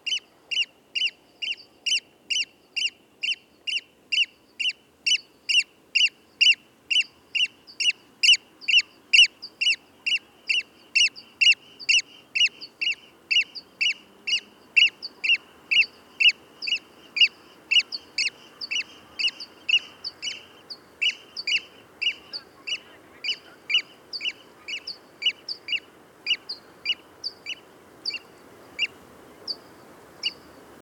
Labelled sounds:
Eurasian Oystercatcher (Haematopus ostralegus)
- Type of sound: flight call